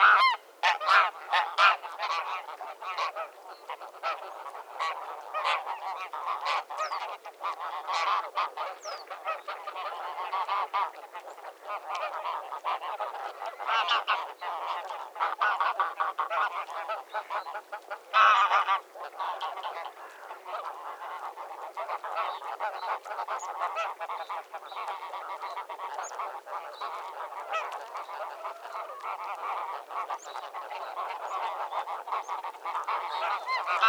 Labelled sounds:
Greylag Goose (Anser anser)
- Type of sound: alarm call, call
- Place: Chablais de Cudrefin, VD, Switzerland
- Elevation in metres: 420
- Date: 2022-10-18 10:00